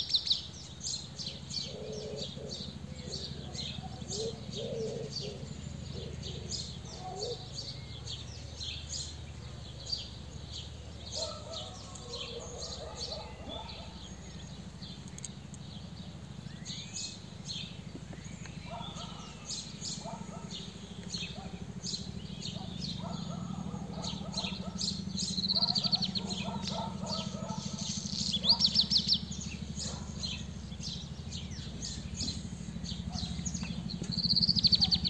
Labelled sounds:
Black Redstart (Phoenicurus ochruros)
- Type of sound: song